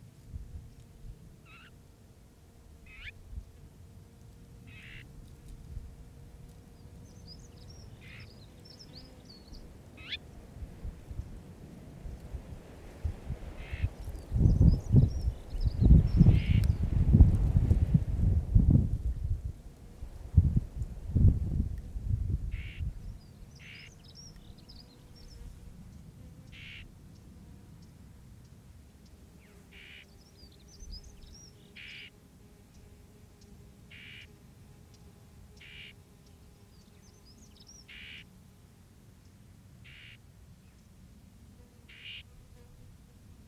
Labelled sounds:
Common Whitethroat (Curruca communis)